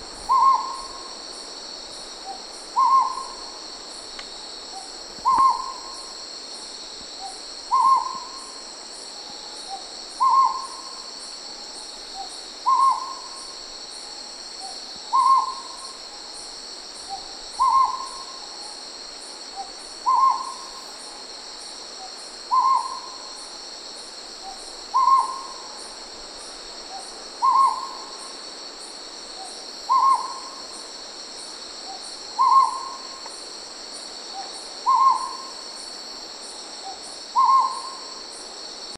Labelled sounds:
Ryukyu Scops Owl (Otus elegans)
- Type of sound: song